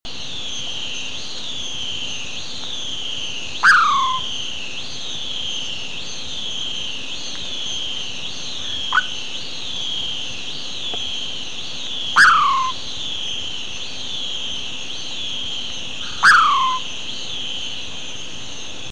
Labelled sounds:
Ocellated Poorwill (Nyctiphrynus ocellatus)
- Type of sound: song
- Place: Parque Estadual Mata dos Godoy, Londrina, Parana, Brazil
- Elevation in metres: 641
- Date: 2008-04-03 18:30